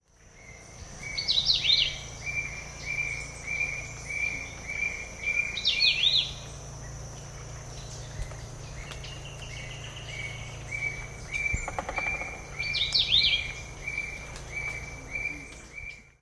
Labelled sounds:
Buff-cheeked Greenlet (Pachysylvia muscicapina)
- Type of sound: song
- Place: La Escalera, Bolívar, Venezuela
- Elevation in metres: 1400
- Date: 2015-02-01 00:00